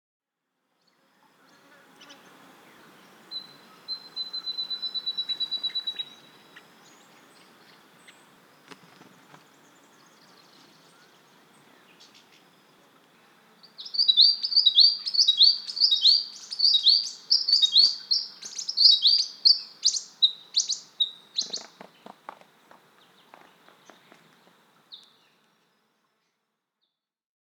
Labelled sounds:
Eastern Spinebill (Acanthorhynchus tenuirostris)
- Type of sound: song
- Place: Dunn's Swamp, Wollemi National Park, New South Wales, Australia
- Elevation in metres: 650
- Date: 2016-10-24 17:00
- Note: Two song types on this cut